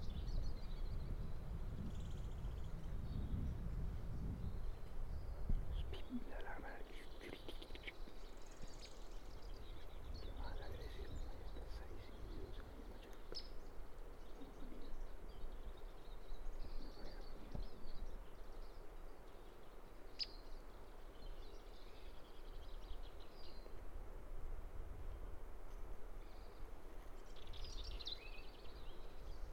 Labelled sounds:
Buff-winged Cinclodes (Cinclodes fuscus)